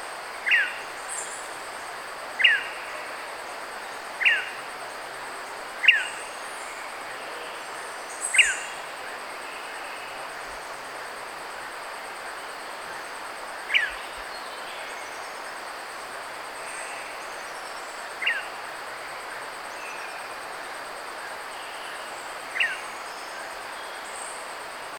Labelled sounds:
Grey-breasted Wood Wren (Henicorhina leucophrys)